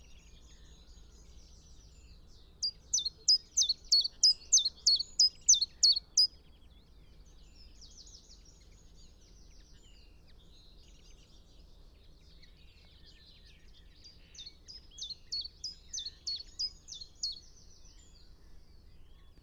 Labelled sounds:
Common Chiffchaff (Phylloscopus collybita)
- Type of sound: song
- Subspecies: collybita
- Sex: male
- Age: adult
- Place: Ryedale District (near West Lutton), North Yorkshire, England, United Kingdom
- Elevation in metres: 110
- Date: 2024-04-10 06:45